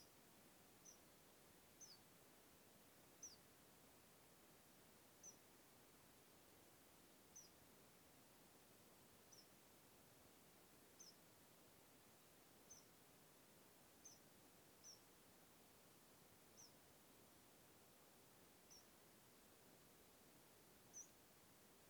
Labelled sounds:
Yellow-browed Warbler (Phylloscopus inornatus)
- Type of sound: call